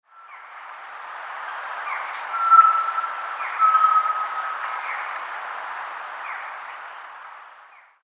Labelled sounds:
Solitary Tinamou (Tinamus solitarius)
- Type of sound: song
- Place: Parque Provincial Mocona, Misiones, Argentina
- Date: 2006-07-30